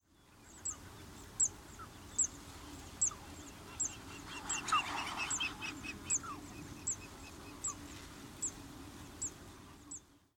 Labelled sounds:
Common Shelduck (Tadorna tadorna)
- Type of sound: flight call
- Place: Villeneuve-lès-Maguelone, Hérault, Occitanie, France
- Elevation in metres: 0
- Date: 2020-06-11 08:30